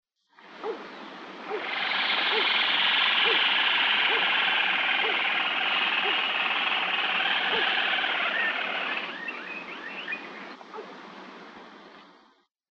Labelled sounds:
White-throated Crake (Laterallus albigularis)
- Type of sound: song
- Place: Laguna de Pedro Palo, Cundinamarca, Colombia
- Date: 2000-04-15